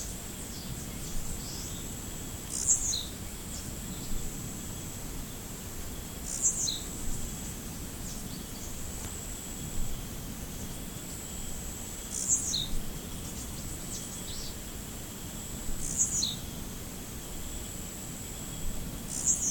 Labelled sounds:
Blue-black Grassquit (Volatinia jacarina)